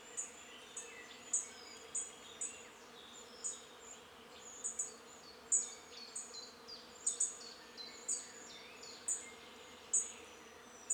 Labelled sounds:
Hawfinch (Coccothraustes coccothraustes)
- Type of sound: begging call